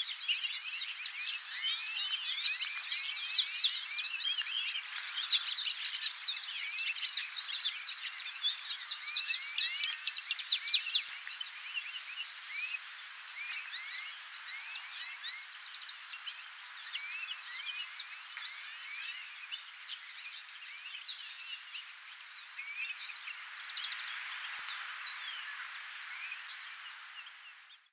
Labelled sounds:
Atlantic Canary (Serinus canaria)
- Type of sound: song